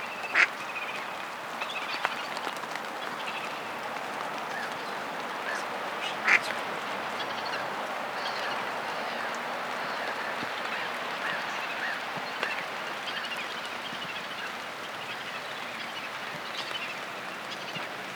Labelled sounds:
Greater Scaup (Aythya marila)